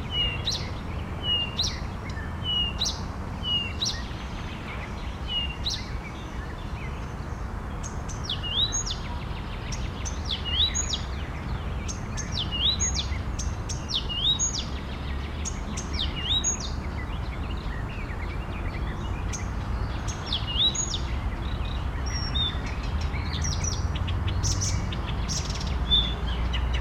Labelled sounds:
Blyth's Reed Warbler (Acrocephalus dumetorum)
- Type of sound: song